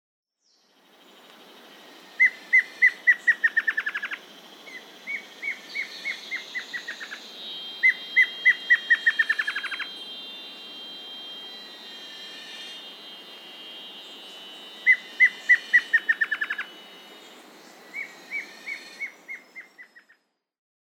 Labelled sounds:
Plain Antvireo (Dysithamnus mentalis)
- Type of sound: song
- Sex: female, male
- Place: São José dos Campos-São Paulo, Brazil
- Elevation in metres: 1500
- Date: 2012-05-11 07:30